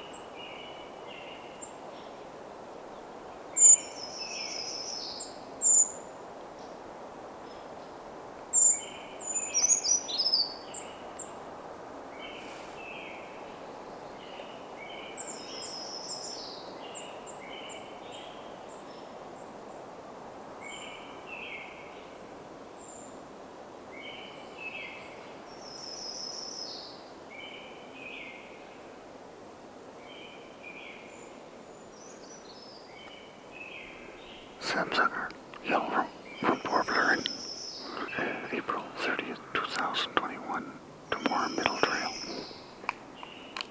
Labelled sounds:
Myrtle Warbler (Setophaga coronata)
- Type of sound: song